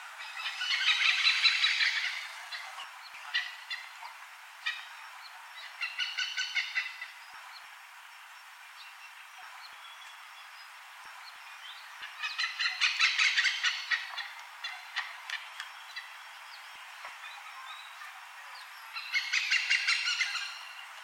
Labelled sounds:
Oriental Pied Hornbill (Anthracoceros albirostris)
- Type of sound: call, flight call
- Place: Tambon Hin Tung, Amphoe Mueang Nakhon Nayok, Chang Wat Nakhon Nayok, Thailand
- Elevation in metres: 750
- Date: 2017-01-19 18:00